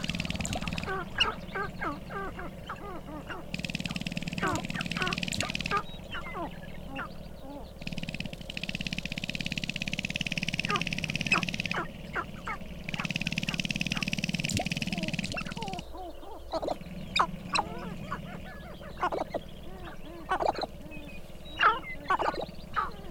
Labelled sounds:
Sharp-tailed Grouse (Tympanuchus phasianellus)